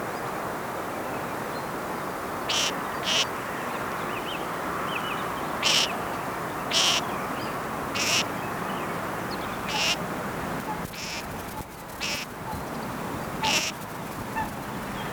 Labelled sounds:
Great Grey Shrike (Lanius excubitor)